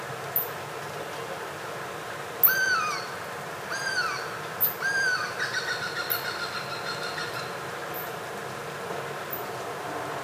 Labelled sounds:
Great Spotted Cuckoo (Clamator glandarius)
- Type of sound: nocturnal flight call
- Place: Montpellier, Hérault, Occitanie, France
- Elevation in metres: 40
- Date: 2022-05-11 23:05